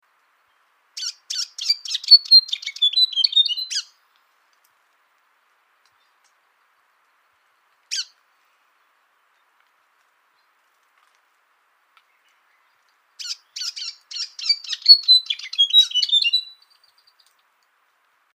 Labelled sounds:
Dimorphic Fantail (Rhipidura brachyrhyncha)
- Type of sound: song
- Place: Baliem Valley, Indonesia
- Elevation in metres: 3400
- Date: 2009-07-26